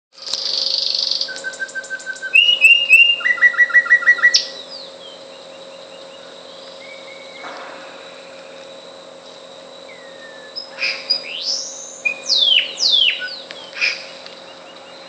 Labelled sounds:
Banded Wren (Thryophilus pleurostictus)
- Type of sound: song
- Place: Paquera, Puntarenas, Costa Rica
- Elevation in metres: 40
- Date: 2015-08-10 07:30